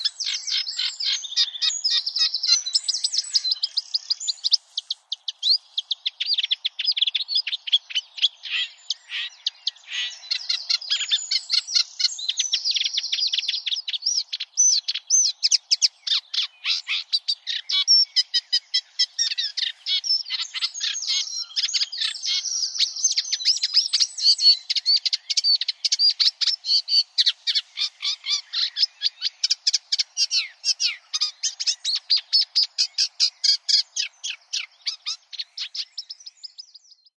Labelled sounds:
Eurasian Reed Warbler (Acrocephalus scirpaceus)
- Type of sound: song